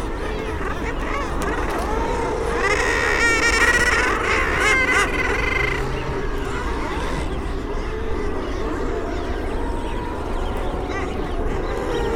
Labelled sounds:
Common Murre (Uria aalge)